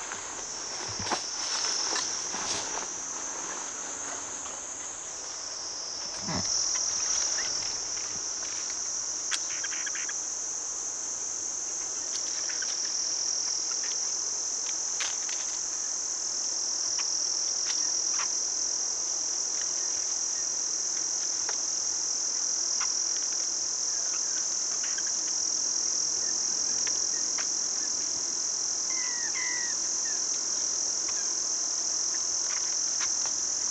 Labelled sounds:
Hoary-throated Barwing (Actinodura nipalensis)